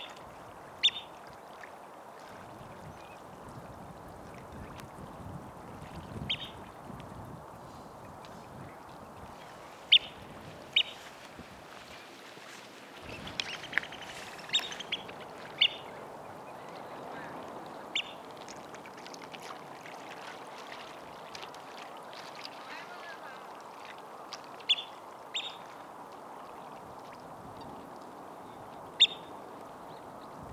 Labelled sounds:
Eurasian Oystercatcher (Haematopus ostralegus)
- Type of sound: call